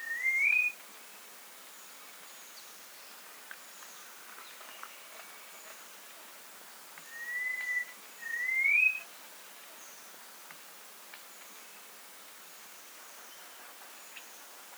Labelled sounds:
Fraser's Rufous Thrush (Stizorhina fraseri)
- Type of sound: song